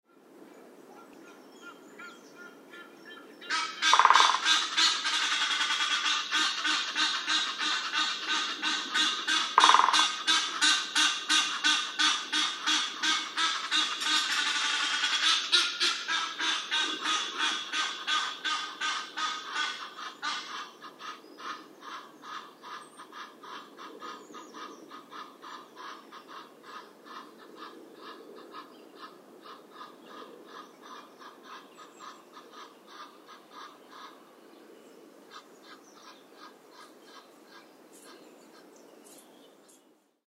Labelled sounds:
Egyptian Goose (Alopochen aegyptiaca)
- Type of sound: call
- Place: Zorgvliet, Den Haag, ZH, Netherlands
- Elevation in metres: 4
- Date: 2012-02-26 09:20
- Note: Pair in treetop replies to distant neighbor. [52.090, 4.288]